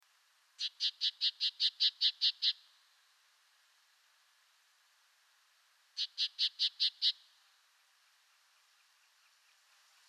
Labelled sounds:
Black-tailed Gnatcatcher (Polioptila melanura)
- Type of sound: song
- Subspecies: lucida
- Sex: male
- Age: adult
- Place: San Bernardino National Wildlife Refuge, Cochise County, Arizona, United States
- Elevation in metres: 1100
- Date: 2019-09-29 09:06
- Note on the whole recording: single bird singing from semi-exposed to exposed perches 3-4 m up on top of mesquite branches